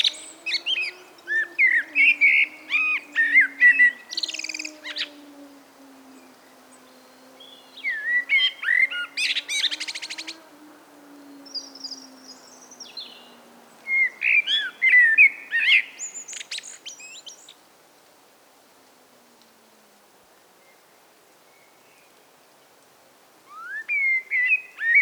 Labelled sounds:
Common Blackbird (Turdus merula)
- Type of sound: song